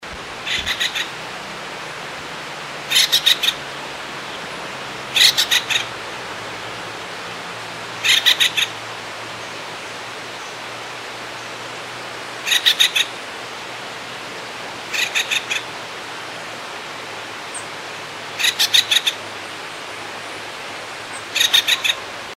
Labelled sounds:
Acorn Woodpecker (Melanerpes formicivorus)
- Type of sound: call
- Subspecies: striatipectus
- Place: Sevegre Lodge, San Gerardo de Dota, Costa Rica
- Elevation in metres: 2200
- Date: 2012-06-30
- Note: Bird foraging low and a trunck with river noise in the background